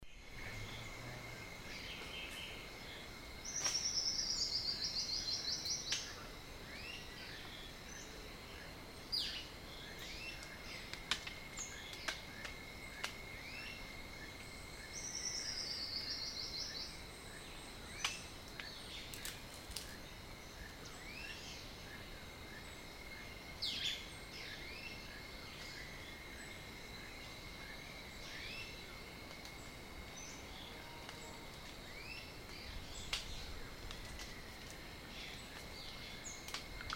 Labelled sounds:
Tropical Gnatcatcher (Polioptila plumbea)
- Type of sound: song
- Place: Parque Nacional Patuca, Las Marías Abajo forest patch, Olancho, Honduras
- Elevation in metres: 320
- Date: 2014-04-19 07:30